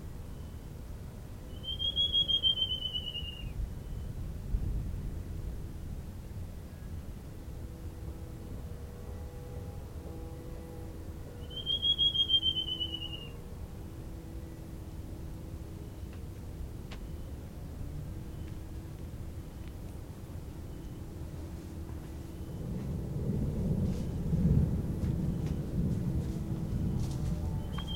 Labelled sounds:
Slaty-crowned Antpitta (Grallaricula nana)